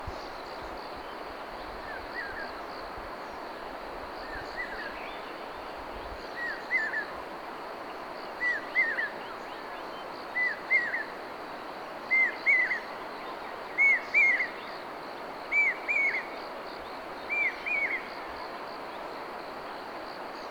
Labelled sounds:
Common Hawk-Cuckoo (Hierococcyx varius)
- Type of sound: song
- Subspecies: ciceliae
- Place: Haldummulla (near Miriyabedde), Badulla, Uva Province, Sri Lanka
- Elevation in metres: 1000
- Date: 2019-12-28 17:00